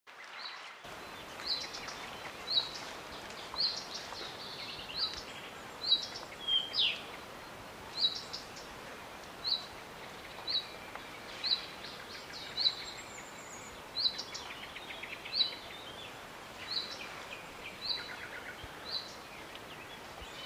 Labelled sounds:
Common Redstart (Phoenicurus phoenicurus)
- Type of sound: call
- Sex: male
- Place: castaño del robledo, huelva, andalucía, Spain
- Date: 2015-05-19
- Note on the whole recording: Esta especie tiene muy pocas poblaciones en el sur de España debido a sus requerimientos en hábitat y clima, pero en estos bosques gracias a su peculiaridad tenemos una de ellas. El reclamo de alarma es diferente al de los conespecíficos europeos, no así el canto que parece ser igual a no ser que las diferencias se vean en el sonograma. El hábitat es bastante peculiar con bosques en los que se encuentran varias especies de quercíneas alternados con cultivos de castaño. El sotobosque es muy variado y entre las especies con que cuenta están los helechos. Ello se debe a la altura de esta serranía, a la abundancia de cursos de agua y a la influencia atlántica del clima